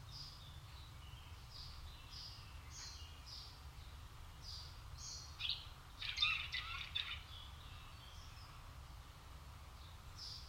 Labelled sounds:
Red-rumped Swallow (Cecropis daurica)